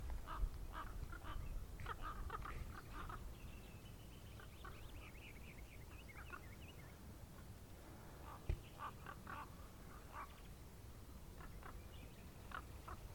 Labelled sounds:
Northern Raven (Corvus corax)
- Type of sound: call
- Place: Pallars Jussà (near Vilamolat de Mur), Lleida, Catalunya, Spain
- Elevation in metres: 600
- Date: 2022-05-07 12:30
- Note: group of common ravens flying together